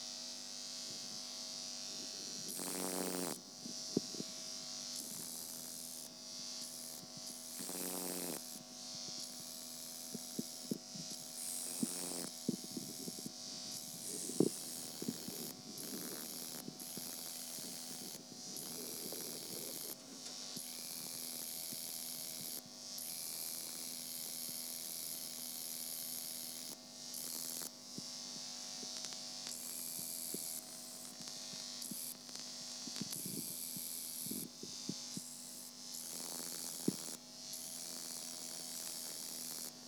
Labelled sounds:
Roesel’s Bush-cricket (Roeseliana roeselii)
- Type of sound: calling song